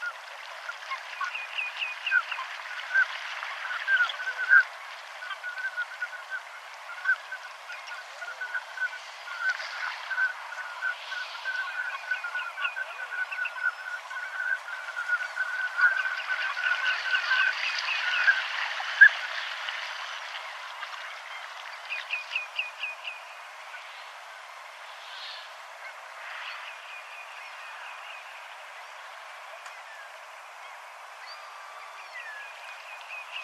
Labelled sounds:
Common Scoter (Melanitta nigra)
- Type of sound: call, song
- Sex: female, male
- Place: Straumsbukta, Norway
- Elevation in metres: 0
- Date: 2014-05-23 05:00
- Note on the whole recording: Flock ab. 250 birds on calm sea as they are calling, diving and then reappears all together and starts calling again. Zoom H6 Telinga stereo mic on tripod